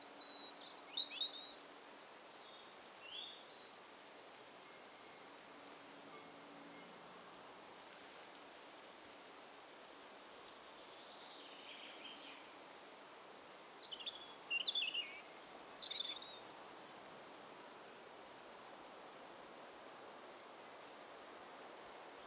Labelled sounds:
Common Chaffinch (Fringilla coelebs)
- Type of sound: song